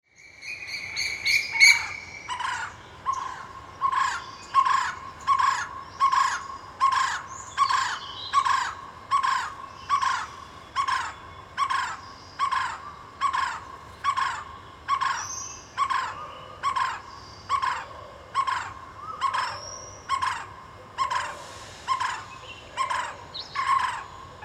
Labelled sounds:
White-cheeked Barbet (Psilopogon viridis)
- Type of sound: song
- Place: National Centre for Biological Sciences (NCBS), GKVK Campus, Karnataka, India
- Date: 2019-04-01 6:12